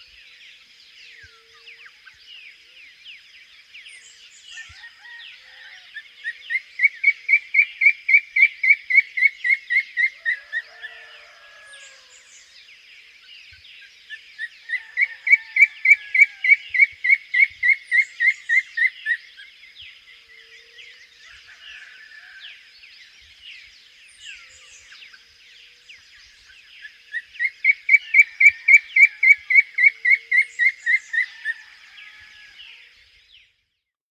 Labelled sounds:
Cocoa Woodcreeper (Xiphorhynchus susurrans)
- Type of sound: song